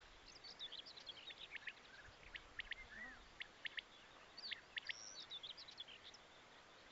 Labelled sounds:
Common Quail (Coturnix coturnix)
- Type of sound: song
- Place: Poretskiy rayon, Chuvashia, Russian Federation
- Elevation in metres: 80
- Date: 2013-06-09 11:30